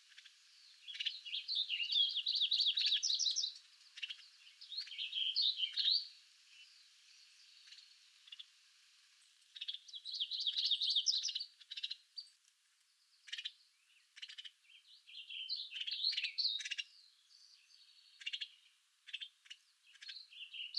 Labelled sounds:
Audubon's Warbler (Setophaga auduboni)
- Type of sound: song